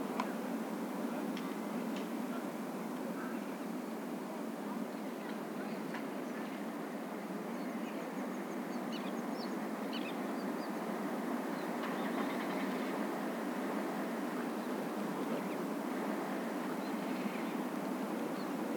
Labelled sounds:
Elegant Tern (Thalasseus elegans)
- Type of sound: call